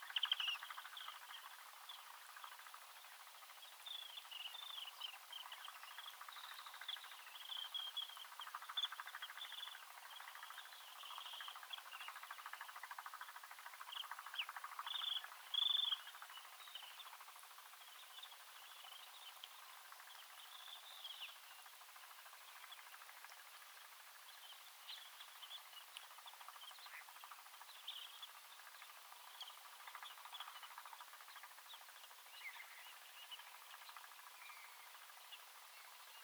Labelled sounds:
Lesser Sand Plover (Charadrius mongolus)
- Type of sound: call